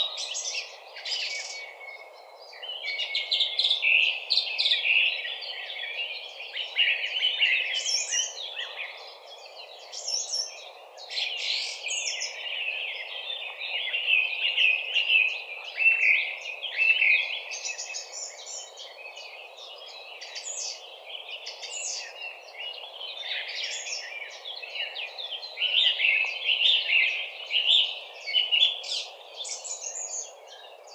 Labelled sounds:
Song Thrush (Turdus philomelos)
- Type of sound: song